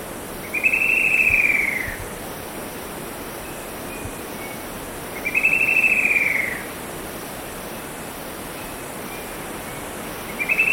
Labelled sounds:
Yellow-billed Kingfisher (Syma torotoro)
- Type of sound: song